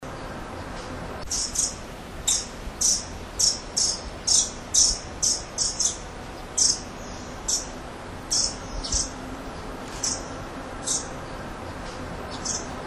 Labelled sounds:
Sooty Babbler (Stachyris herberti)
- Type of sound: call
- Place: Na Hin Village, Khammouane Province, Laos
- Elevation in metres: 350
- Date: 2009-12-05 08:39